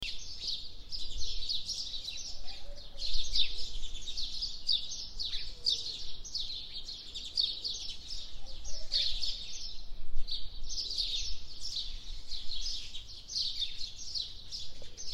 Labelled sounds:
House Sparrow (Passer domesticus)
- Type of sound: call, song
- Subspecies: niloticus
- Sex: male
- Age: adult
- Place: Al Bairat (near Madinat Habu), Luxor, Luxor Governorate, Egypt
- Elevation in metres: 80
- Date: 2020-02-09 07:22
- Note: Recording not modified. Large numbers of House Sparrows breeding and singing here at Medinet Habu temple